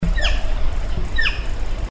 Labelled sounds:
Plush-crested Jay (Cyanocorax chrysops)
- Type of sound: call
- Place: Ijuí, Rio Grande do Sul, Brazil
- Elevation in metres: 320
- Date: 2011-03-30 07:00